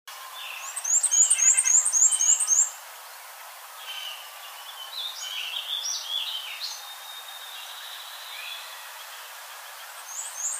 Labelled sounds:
Black-and-white Warbler (Mniotilta varia)
- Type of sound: song
- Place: Elsen's Hill, DuPage County, Illinois, United States
- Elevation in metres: 240
- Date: 2016-05-05 06:40